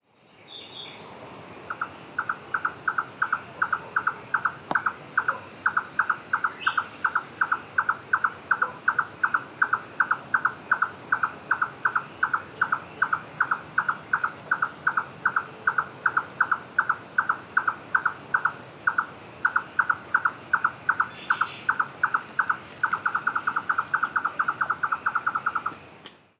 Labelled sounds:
Red-necked Nightjar (Caprimulgus ruficollis)
- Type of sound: song
- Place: PN Ria Formosa, Lacém, Tavira, Faro, Portugal
- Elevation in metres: 10
- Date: 2020-05-05 21:01